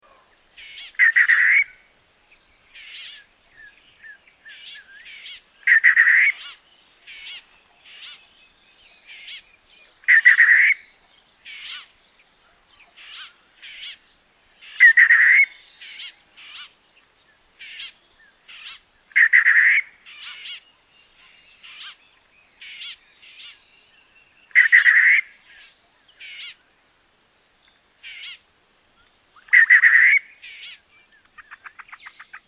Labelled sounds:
Watkins's Antpitta (Grallaria watkinsi)
- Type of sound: call
- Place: Jorupe reserve, east of Macará, Loja, Ecuador
- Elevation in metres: 700
- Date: 2013-01-24 09:15
- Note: natural vocalization; calls from a bird moving on the ground in the dense understory of tall dry forest, given in response to a Peruvian Pygmy-Owl flying in just above where the bird was perched